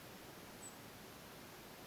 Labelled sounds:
European Robin (Erithacus rubecula)
- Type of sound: nocturnal flight call
- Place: Camp de Túria (near Náquera), Valencia, Comunidad Valenciana, Spain
- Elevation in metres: 200
- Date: 2020-10-31 05:30